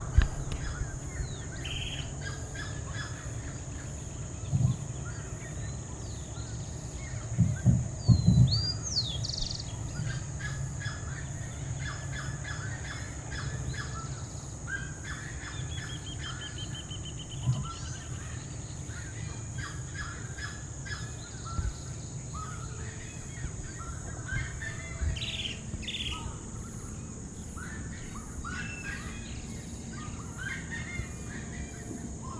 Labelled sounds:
Giant Wood Rail (Aramides ypecaha)
- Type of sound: song
- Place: Victoria, Entre Ríos, Argentina
- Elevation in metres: 10
- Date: 2017-01-21 19:00
- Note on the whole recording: Background noise: speedboats and road bridge